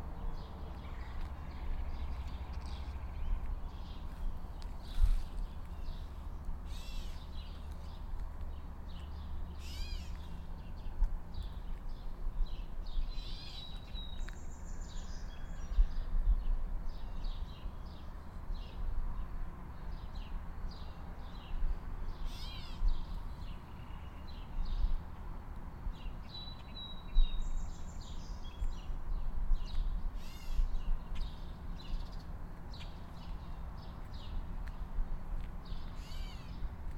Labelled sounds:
Song Sparrow (Melospiza melodia)
- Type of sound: song